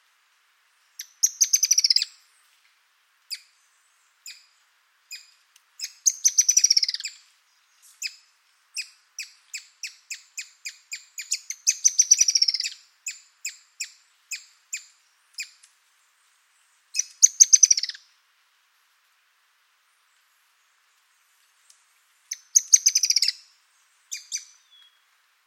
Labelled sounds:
Streak-capped Spinetail (Cranioleuca hellmayri)
- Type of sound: call
- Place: Cebolletas, Sierra Nevada de Santa Marta, Ciénaga, Magdalena, Colombia
- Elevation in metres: 1800
- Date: 2016-12-16 10:30